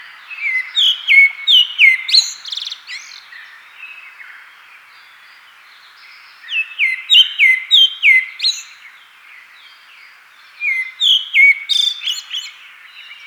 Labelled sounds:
Abyssinian Thrush (Turdus abyssinicus)
- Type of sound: song
- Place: National Museums of Kenya, Nairobi, Kenya
- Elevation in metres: 1700
- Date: 2022-04-10 06:00
- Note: first bird singing at dawn